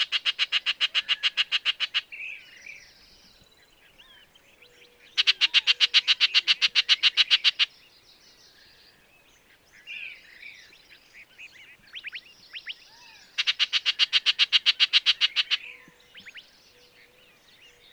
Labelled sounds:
Bullock's Oriole (Icterus bullockii)